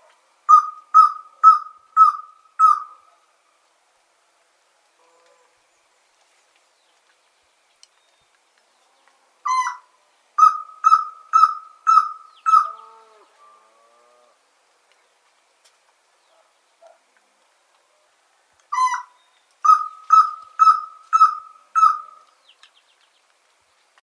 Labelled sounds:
Pale-billed Antpitta (Grallaria carrikeri)
- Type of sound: song